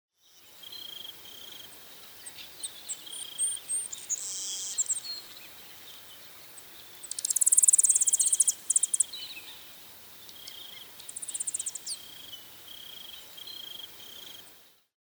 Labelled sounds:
Savannah Sparrow (Passerculus sandwichensis)
- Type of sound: call, song
- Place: Tijuana Slough NWR, trail from south end of 5th street, Imperial Beach, California, United States
- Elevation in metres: 0
- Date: 2012-03-23 10:05
- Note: in estuary, presumed beldingi